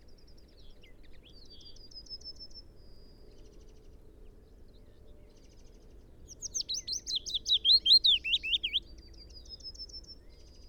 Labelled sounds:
Willow Warbler (Phylloscopus trochilus)
- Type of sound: song